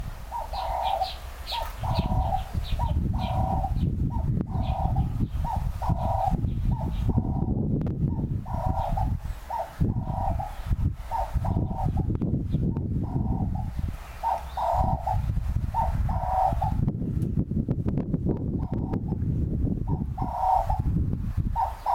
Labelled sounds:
Ring-necked Dove (Streptopelia capicola)
- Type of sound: call
- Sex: male
- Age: adult
- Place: Fleurdal, Bloemfontein, Free State, South Africa
- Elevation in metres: 1400
- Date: 2020-04-03 10:30